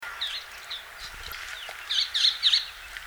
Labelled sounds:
Spot-winged Starling (Saroglossa spilopterus)
- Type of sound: call
- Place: Sattal, Nainital, Uttarakhand, India
- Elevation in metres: 1300
- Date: 2016-04-09 09:30